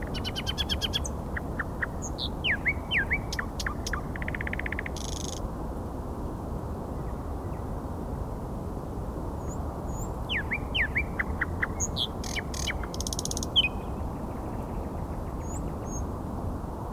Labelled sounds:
Thrush Nightingale (Luscinia luscinia)
- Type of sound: song